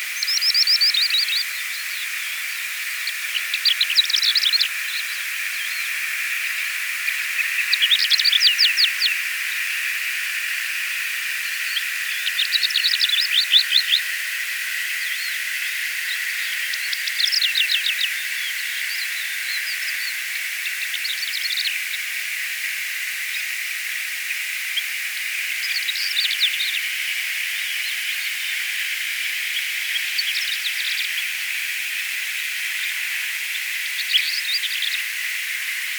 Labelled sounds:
Greater Short-toed Lark (Calandrella brachydactyla)
- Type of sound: song